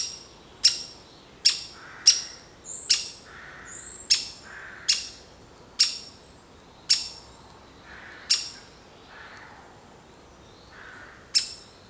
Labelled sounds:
Great Spotted Woodpecker (Dendrocopos major)